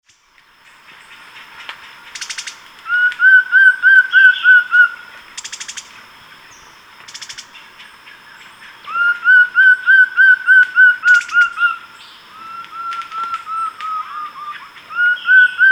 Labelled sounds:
Plumbeous Antvireo (Dysithamnus plumbeus)
- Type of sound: song
- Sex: female, male
- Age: adult
- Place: RPPN Serra Bonita, Camacan, Bahia., Brazil
- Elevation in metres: 850
- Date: 2017-06-09 08:30